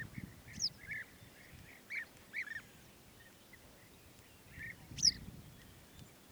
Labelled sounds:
Western Yellow Wagtail (Motacilla flava)
- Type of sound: call
- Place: Jurilovca, Jurilovca, Tulcea, Romania
- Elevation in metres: 10
- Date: 2023-07-03 10:18
- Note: Sandy bank adjacent to small liman. No edit